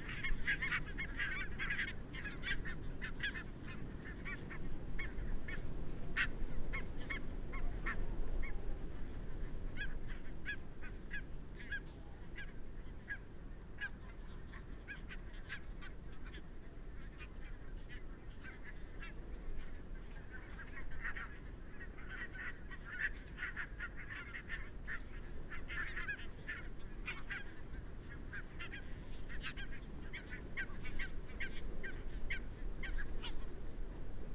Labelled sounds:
Barnacle Goose (Branta leucopsis)